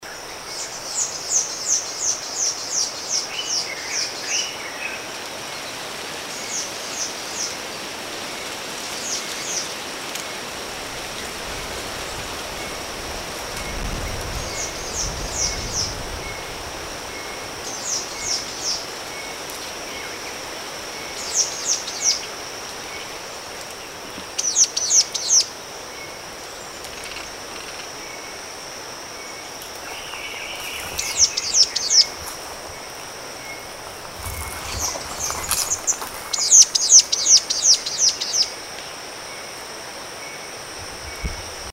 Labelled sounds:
Chubb's Cisticola (Cisticola chubbi)
- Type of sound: call
- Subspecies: discolor
- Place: Lake Awing, Bamenda Highlands, Cameroon
- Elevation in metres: 1600
- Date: 2012-04-06
- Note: several birds moving through the under growth